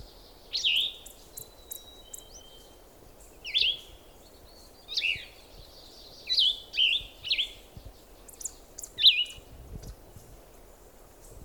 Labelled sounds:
Cassin's Vireo (Vireo cassinii)
- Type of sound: song